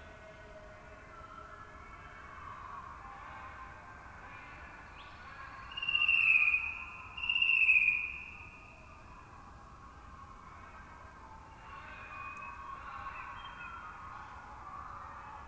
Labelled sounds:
Fan-tailed Cuckoo (Cacomantis flabelliformis)